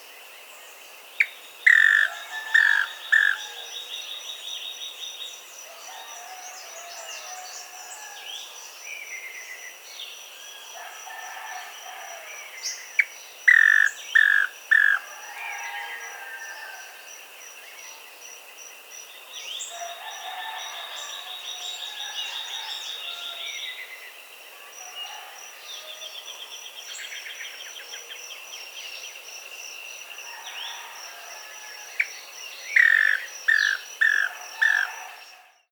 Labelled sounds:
Slaty-headed Tody-Flycatcher (Poecilotriccus sylvia)
- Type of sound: song
- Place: Mana Dulce, Cundinamarca, Colombia
- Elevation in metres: 380
- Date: 2020-06-07 06:00